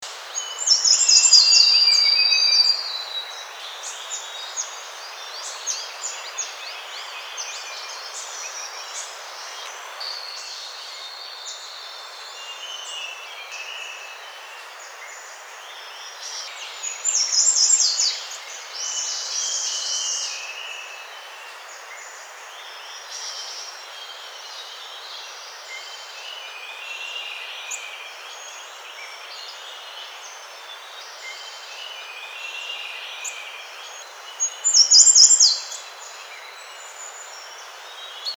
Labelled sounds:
Yellow-vented Warbler (Phylloscopus cantator)
- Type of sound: song
- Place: Mishmi Hills, nr Roing town, Arunachal Pradesh, India
- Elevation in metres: 600
- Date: 2013-04-13 07:15
- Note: Singing in tall trees along a small stream